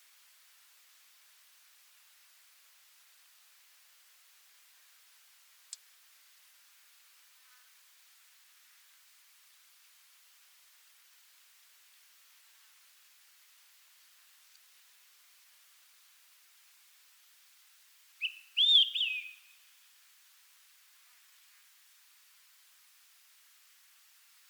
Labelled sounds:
Olive-sided Flycatcher (Contopus cooperi)
- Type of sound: song